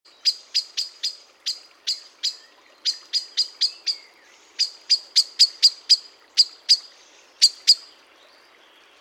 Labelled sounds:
Common Blackbird (Turdus merula)
- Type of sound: alarm call
- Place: Belgium Geel, Antwerpen, Vlaanderen, Belgium
- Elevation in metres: 20
- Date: 2020-05-03 21:05